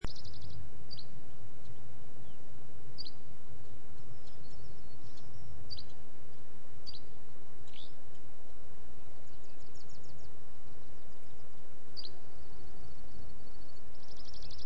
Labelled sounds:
American Dusky Flycatcher (Empidonax oberholseri)
- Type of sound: song
- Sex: male
- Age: adult
- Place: Whitehorse, Yukon, Canada
- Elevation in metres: 1400
- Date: 2021-06-19 04:30
- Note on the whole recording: ARU recording from the CWS High Elevation Monitoring Program (HEMP)